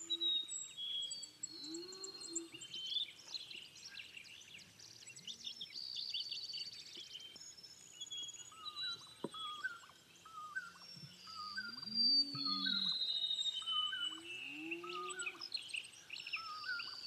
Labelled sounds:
Cassin's Sparrow (Peucaea cassinii)
- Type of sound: song